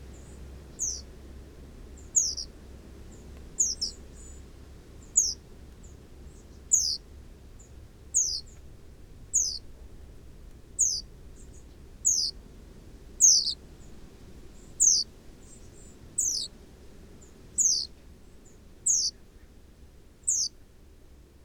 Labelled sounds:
Great Tit (Parus major)
- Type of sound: call
- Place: Ryedale District (near Helperthorpe), North Yorkshire, England, United Kingdom
- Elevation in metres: 80
- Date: 2014-08-04 08:50